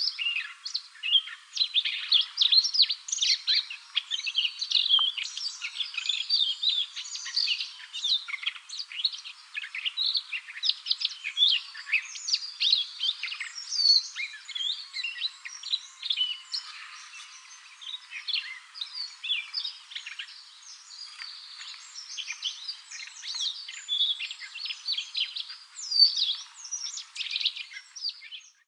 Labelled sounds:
Siberian Rubythroat (Calliope calliope)